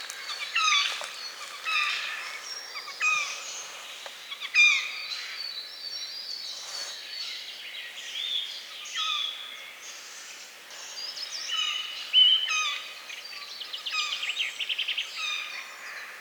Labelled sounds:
Eurasian Jay (Garrulus glandarius)
- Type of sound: interaction calls, nuptial period
- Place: Chassey, Côte-d'Or, Bourgogne-Franche-Comté, France
- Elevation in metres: 340
- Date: 2023-04-04 08:30
- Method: in the hand